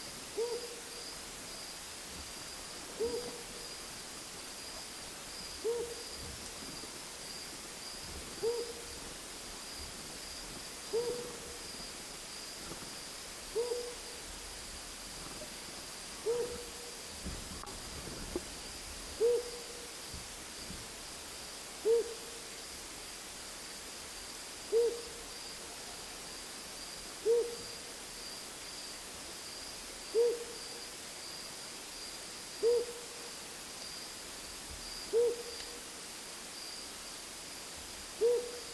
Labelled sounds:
Flammulated Owl (Psiloscops flammeolus)
- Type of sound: call